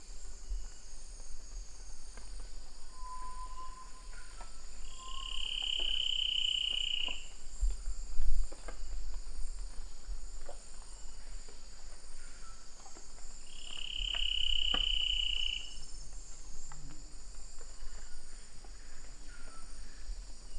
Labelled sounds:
Chestnut-winged Foliage-gleaner (Dendroma erythroptera)
- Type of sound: song
- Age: adult
- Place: Tarapacá, Amazonas Department. Campamento Doña Flor, Colombia
- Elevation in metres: 90
- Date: 2019-11-12 09:00